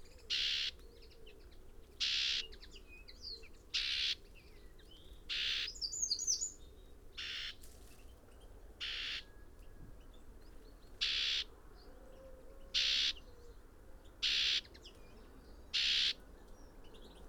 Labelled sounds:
Common Whitethroat (Curruca communis)
- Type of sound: call